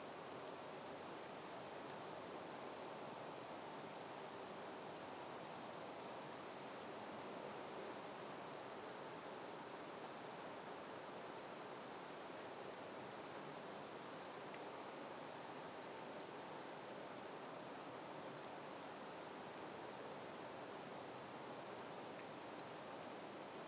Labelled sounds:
Hawfinch (Coccothraustes coccothraustes)
- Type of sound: flight call
- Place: Arnhem, Arnhem, Gelderland, Netherlands
- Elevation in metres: 10
- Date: 2019-10-15 07:53